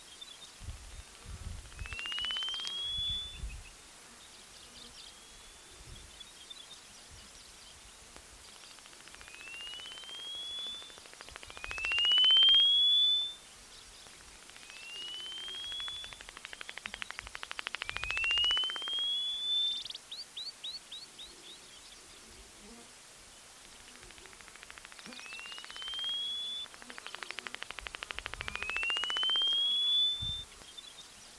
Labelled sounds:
Cape Clapper Lark (Mirafra apiata)
- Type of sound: flight call
- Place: Aberdeen Plain, Western District, Eastern Cape, South Africa
- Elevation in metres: 480
- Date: 2015-09-26 12:00
- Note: A number of Cape Clapper Larks seen displaying on a Karoo plain in early spring